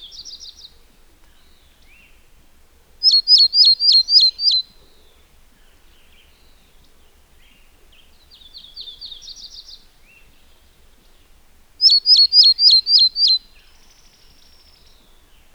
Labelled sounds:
Dark-eyed Junco (Junco hyemalis)
- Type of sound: song